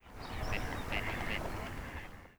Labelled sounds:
Gadwall (Mareca strepera)
- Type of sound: call
- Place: Tierra de La Bañeza (near Santa Cristina del Páramo), León, Castilla y León, Spain
- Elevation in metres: 800
- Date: 2024-01-24 12:40